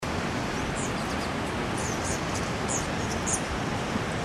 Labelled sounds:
Purple-throated Woodstar (Philodice mitchellii)
- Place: Las Tangaras. El Carmen. Choco, Colombia
- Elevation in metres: 1950
- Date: 2012-08-20 11:52
- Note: feeders male